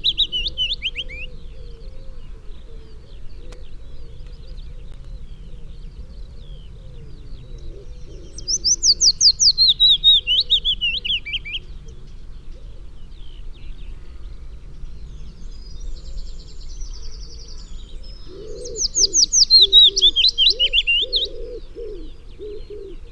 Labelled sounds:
Willow Warbler (Phylloscopus trochilus)
- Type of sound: song